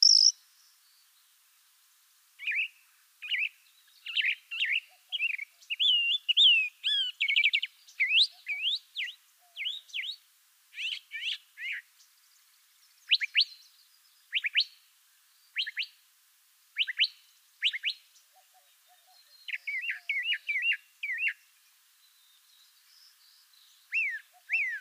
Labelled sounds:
Northern Mockingbird (Mimus polyglottos)
- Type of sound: song